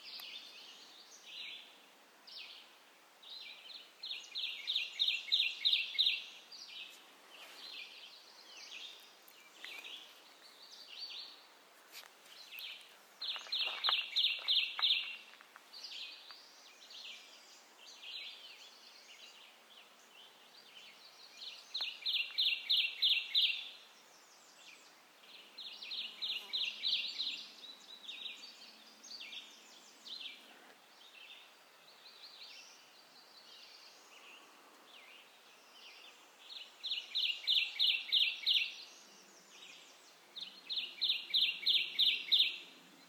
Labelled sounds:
Kentucky Warbler (Geothlypis formosa)
- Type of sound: song